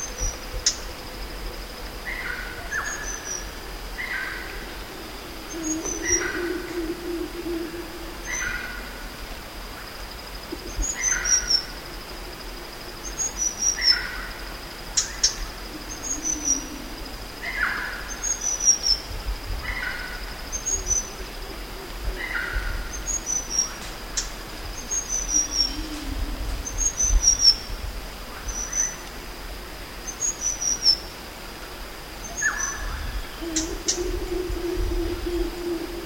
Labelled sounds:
Cinnamon-chested Flycatcher (Ficedula buruensis)